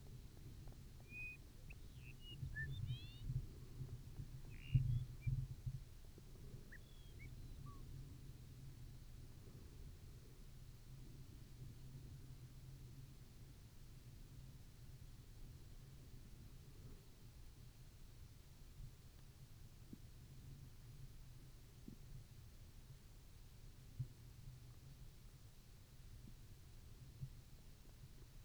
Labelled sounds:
Dupont's Lark (Chersophilus duponti)
- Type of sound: song